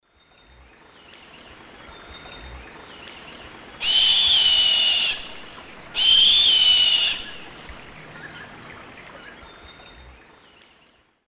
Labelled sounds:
Grey-backed Hawk (Pseudastur occidentalis)
- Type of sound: call
- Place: Guayas: Cerro Blanco, Ecuador
- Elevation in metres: 300
- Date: 1997-09-13